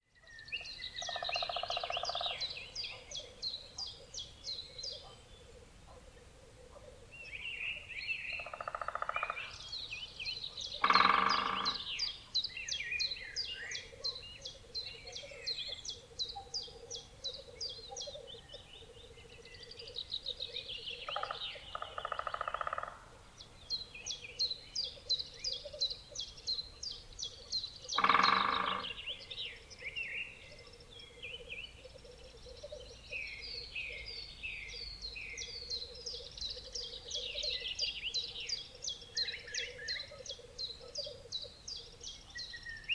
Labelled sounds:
Eurasian Three-toed Woodpecker (Picoides tridactylus)
- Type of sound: drumming
- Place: Älgnäs, Skellefteå Municipality, Västerbottens län, Sweden
- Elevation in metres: 20
- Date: 2020-05-15 06:00